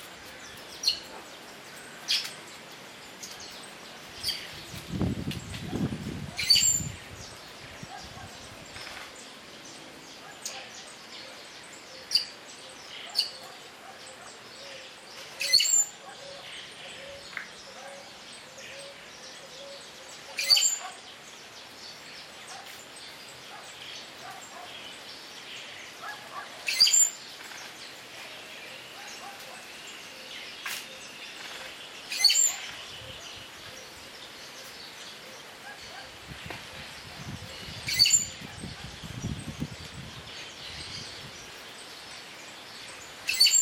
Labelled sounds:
Screaming Cowbird (Molothrus rufoaxillaris)
- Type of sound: call